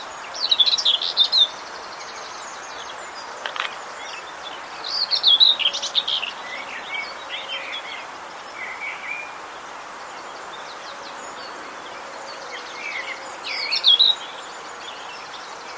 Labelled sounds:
Common Whitethroat (Sylvia communis)
- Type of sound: song & scold calls